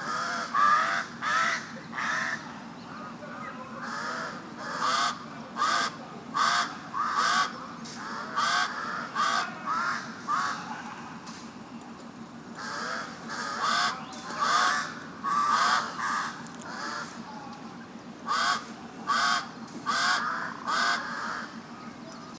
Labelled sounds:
Pied Crow (Corvus albus)
- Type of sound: call